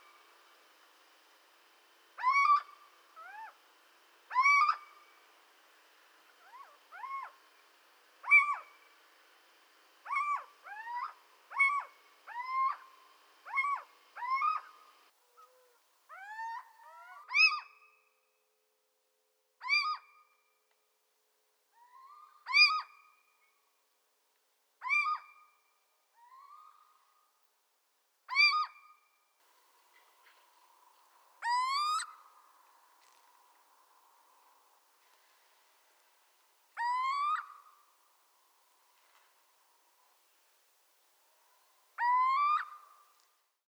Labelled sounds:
Little Owl (Athene noctua)
- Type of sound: song